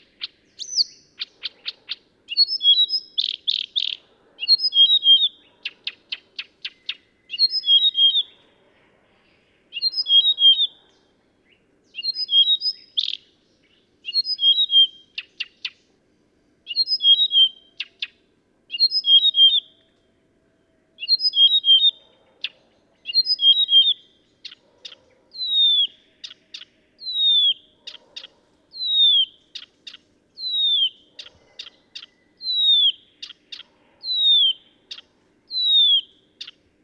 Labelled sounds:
Blyth's Reed Warbler (Acrocephalus dumetorum)
- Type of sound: song